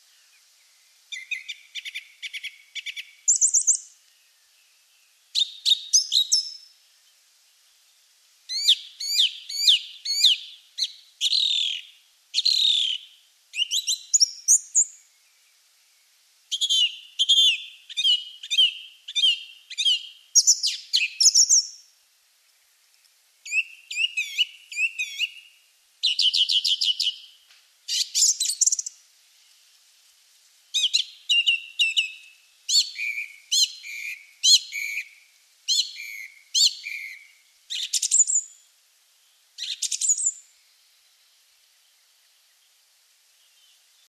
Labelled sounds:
Song Thrush (Turdus philomelos)
- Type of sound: song